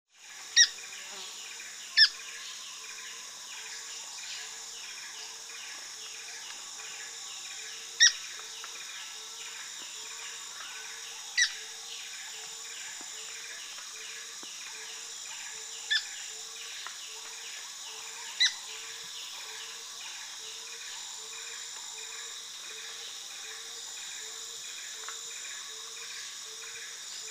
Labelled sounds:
Rufous Piculet (Sasia abnormis)